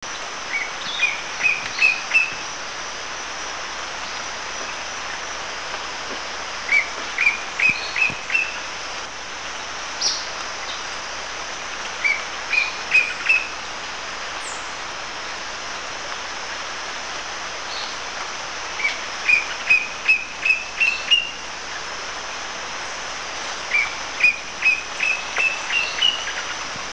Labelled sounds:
Black Antbird (Cercomacroides serva)
- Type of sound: song
- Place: Quebrada Pacasmayo - Manu (Madre de Dios), Peru
- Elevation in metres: 650
- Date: 2008-04-16 16:00